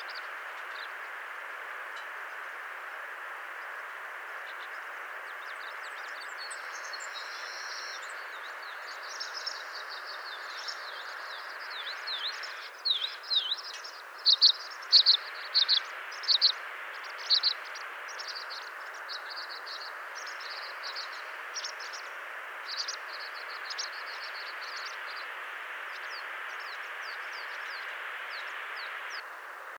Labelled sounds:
Tree Swallow (Tachycineta bicolor)
- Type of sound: call